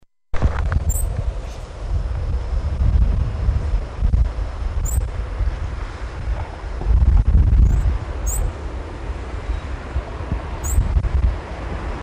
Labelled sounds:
Little Inca Finch (Incaspiza watkinsi)
- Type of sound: call
- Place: Jaen, Cajamarca, Peru
- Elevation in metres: 795
- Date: 2004-12-06 11:15